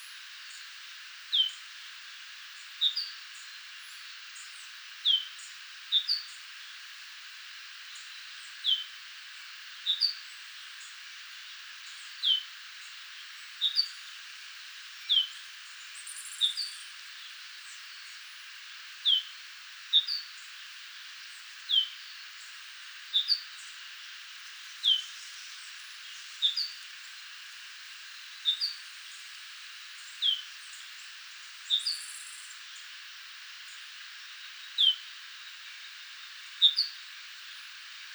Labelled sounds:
Elegant Euphonia (Chlorophonia elegantissima)
- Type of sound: call
- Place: Аројо Секо, Xico, Veracruz, Mexico
- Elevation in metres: 1400
- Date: 2023-07-12 06:23